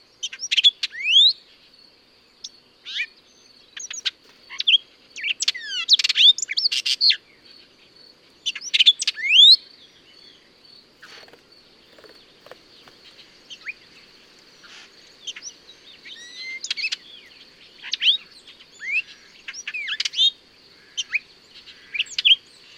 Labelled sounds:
Hooded Oriole (Icterus cucullatus)
- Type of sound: dawn song